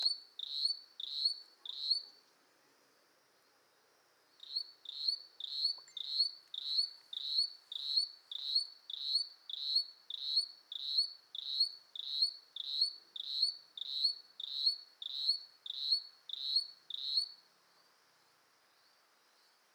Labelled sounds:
Dalat Bush Warbler (Locustella idonea)
- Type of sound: song
- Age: adult
- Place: Ho Tuyen Lam, Da Lat, Vietnam
- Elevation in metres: 1400
- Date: 2024-01-04 17:30